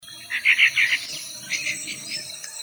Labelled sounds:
Malabar Starling (Sturnia blythii)
- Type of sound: call
- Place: Pale-Velsao, Goa, India
- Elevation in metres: 10
- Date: 2014-10-05 07:00